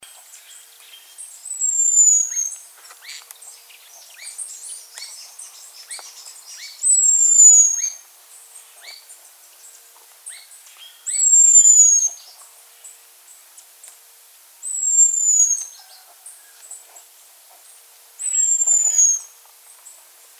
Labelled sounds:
Buff-breasted Mountain Tanager (Dubusia taeniata)
- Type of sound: song
- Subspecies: stictocephala
- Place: Above Leimebamba, Amazonas dept., Peru
- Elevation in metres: 3200
- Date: 2004-10-18 07:30
- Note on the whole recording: This bird was not seen at the time of recording, but it's ID was suspected at the time by seeing Dubusia shortly thereafter. This ID has since been confirmed by field work by Pete Hosner and Mark Robbins. The singer in this cut was singing from canopy of humid temperate forest, and is the same individual as on the previous cut from the site. This was after playback, but playback seemed to have no effect on the bird (neither bringing it in, nor changing the vocalization pace or structure)